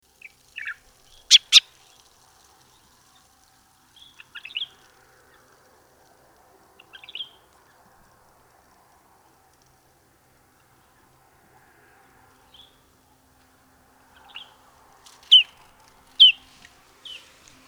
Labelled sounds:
Hunter's Sunbird (Chalcomitra hunteri)
- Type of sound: call
- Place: Yabello - Mega Road, 26 km south of Yabello, Ethiopia
- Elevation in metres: 1500
- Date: 2015-01-07 06:50
- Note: two call types from a male bird responding to playback of Pearl-spotted Owlet, in tall, dense thornscrub